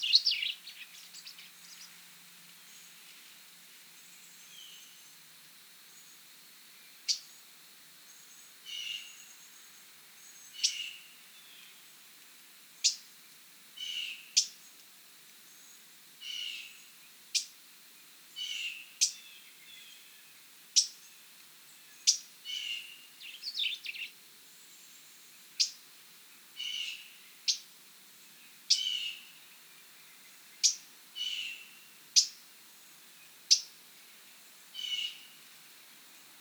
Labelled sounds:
Mourning Warbler (Geothlypis philadelphia)